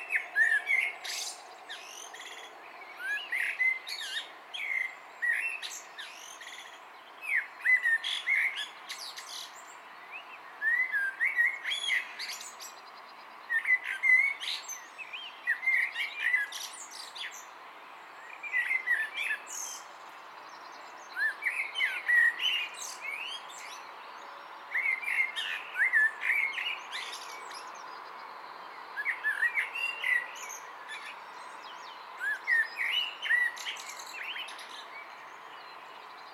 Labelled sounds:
Common Blackbird (Turdus merula)
- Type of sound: song